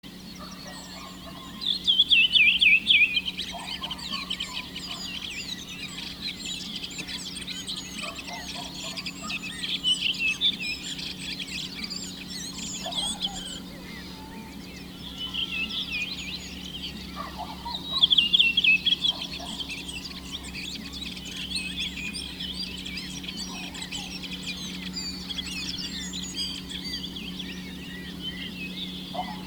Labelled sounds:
Redwing (Turdus iliacus)
- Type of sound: song
- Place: Zapolyarnyy rayon, Nenetskiy, Russian Federation
- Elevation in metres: 0
- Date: 2017-06-22 23:30